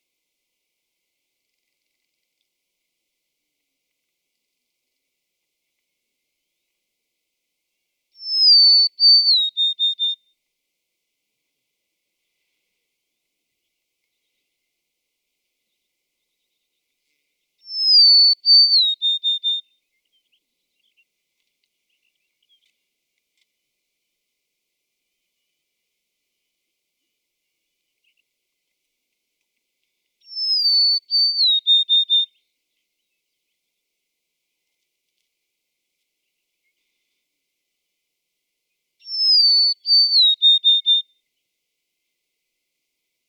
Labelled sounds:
Golden-crowned Sparrow (Zonotrichia atricapilla)
- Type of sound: song